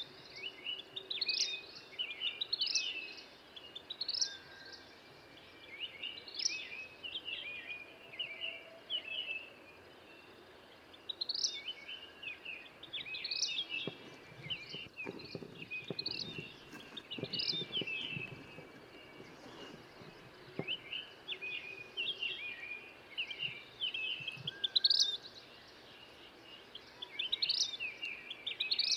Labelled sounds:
Vermilion Flycatcher (Pyrocephalus obscurus)
- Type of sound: dawn song